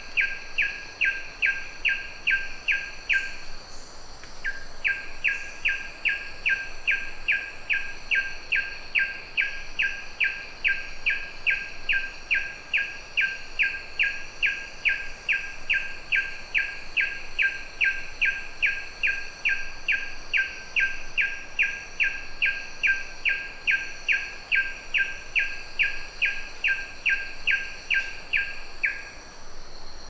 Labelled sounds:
Pin-striped Tit-Babbler (Mixornis gularis)
- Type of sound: song